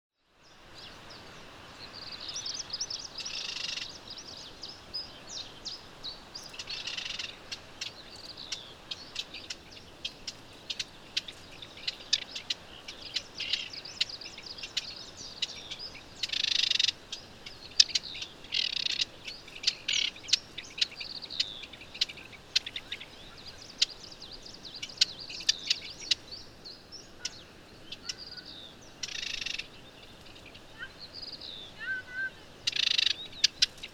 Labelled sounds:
Lesser Whitethroat (Curruca curruca)